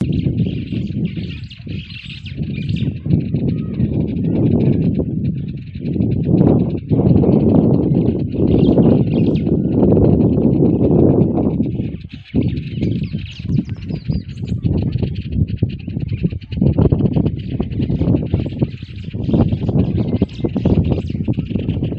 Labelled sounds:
White-browed Sparrow-Weaver (Plocepasser mahali)
- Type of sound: call, song
- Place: Mandegee farm, oloitoktok, Kenya
- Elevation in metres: 1500
- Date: 2020-10-02 16:33